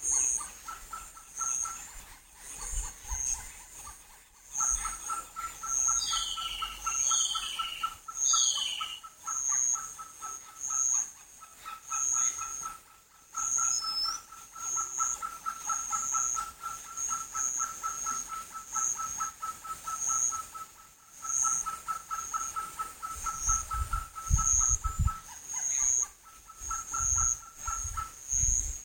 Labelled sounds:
Malabar Pied Hornbill (Anthracoceros coronatus)
- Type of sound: song